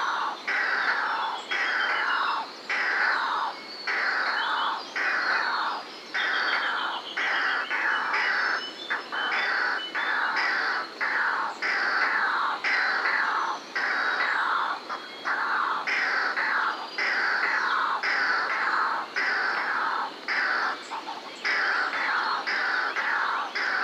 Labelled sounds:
Plain Bush-hen (Amaurornis olivacea)
- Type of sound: song